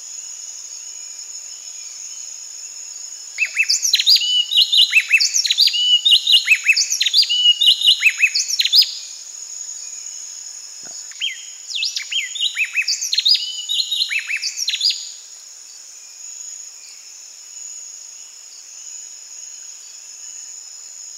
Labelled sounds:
Bay Wren (Cantorchilus nigricapillus)